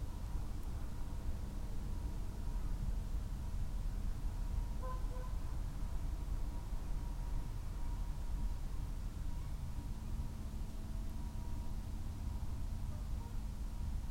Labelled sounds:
Whooper Swan (Cygnus cygnus)